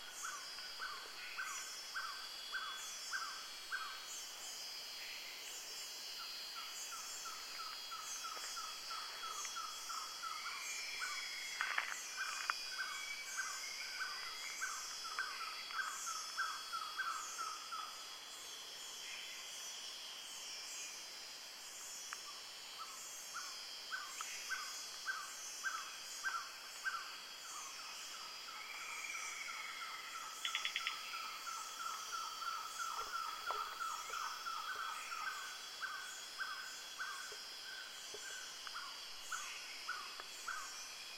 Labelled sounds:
Amazonian Trogon (Trogon ramonianus)
- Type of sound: song
- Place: Alto Japurá, margem esquerda., Brazil
- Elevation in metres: 120
- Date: 2014-09-21 07:00